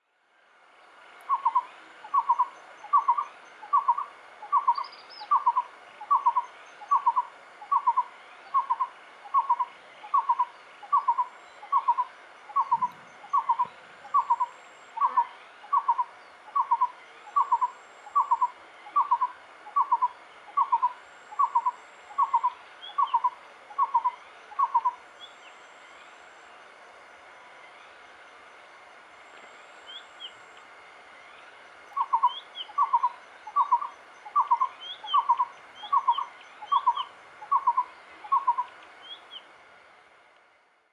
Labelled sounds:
Moustached Barbet (Psilopogon incognitus)
- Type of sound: song
- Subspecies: eurous
- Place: Tad Fane, Paksong KM38, Champasak, Laos
- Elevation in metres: 1000
- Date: 2021-03-20 17:15